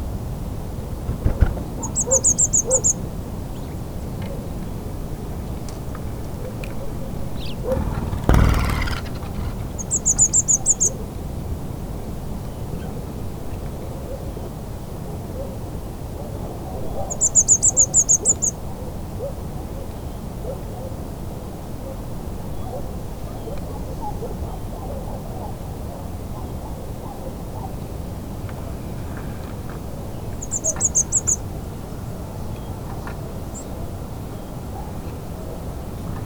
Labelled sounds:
Cinereous Conebill (Conirostrum cinereum)
- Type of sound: song